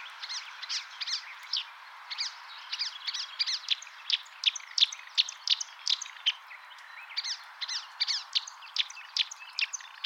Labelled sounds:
Marsh Warbler (Acrocephalus palustris)
- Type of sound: song